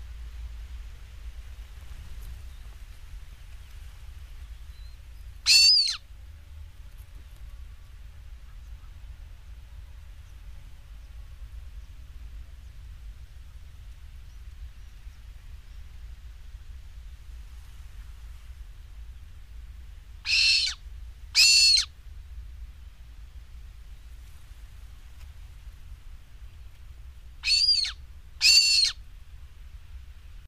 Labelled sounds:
Montagu's Harrier (Circus pygargus)
- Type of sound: call